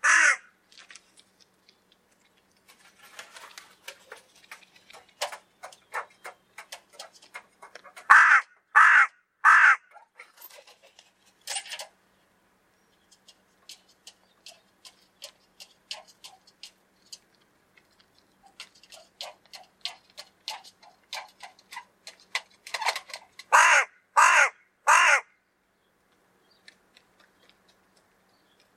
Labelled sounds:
Hooded Crow (Corvus cornix)